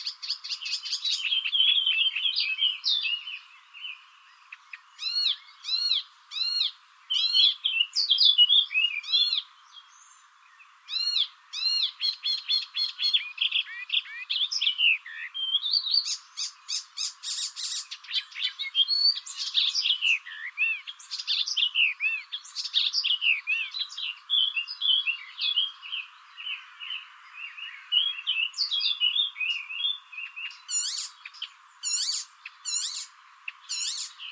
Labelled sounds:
Icterine Warbler (Hippolais icterina)
- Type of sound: song